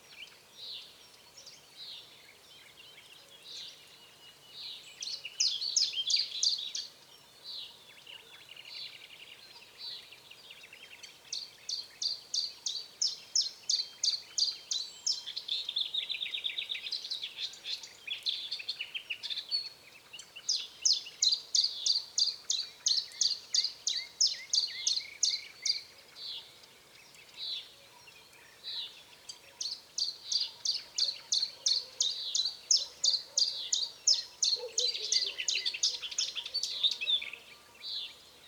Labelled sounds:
Common Chiffchaff (Phylloscopus collybita)
- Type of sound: song